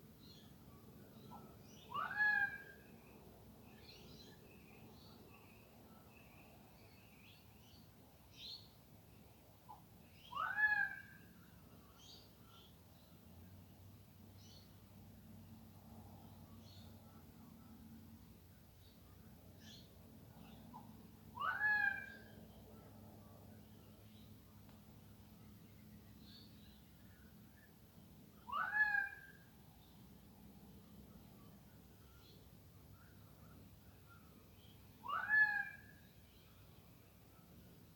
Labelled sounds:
Pied Currawong (Strepera graculina)
- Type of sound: call